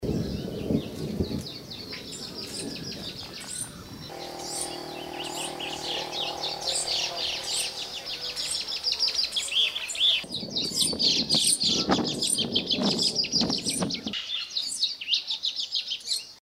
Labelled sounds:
Variable Seedeater (Sporophila corvina)
- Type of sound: call, song
- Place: Estación Biológica Las Cruces, San Vito de Coto Brus, Puntarenas, Costa Rica
- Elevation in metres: 1200
- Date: 2012-07-05
- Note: just before a thunderstorm